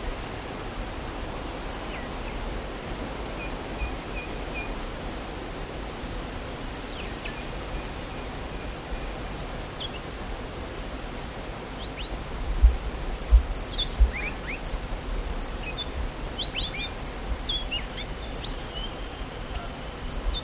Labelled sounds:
Speckled Warbler (Pyrrholaemus sagittatus)
- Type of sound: song